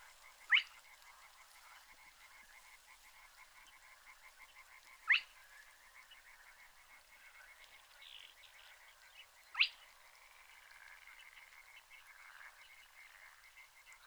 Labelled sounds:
Spotted Crake (Porzana porzana)
- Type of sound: song